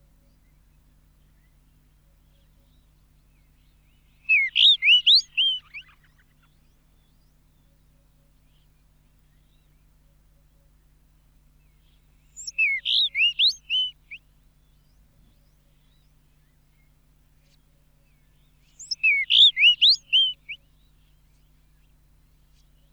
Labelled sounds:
Kurrichane Thrush (Turdus libonyana)
- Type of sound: song